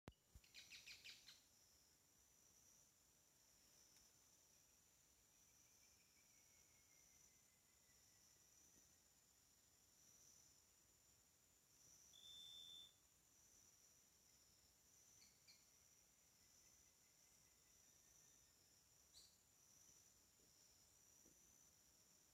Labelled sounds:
Black Manakin (Xenopipo atronitens)
- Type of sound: song
- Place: Mâncio Lima, State of Acre, Brazil
- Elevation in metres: 200
- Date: 2019-06-03 06:30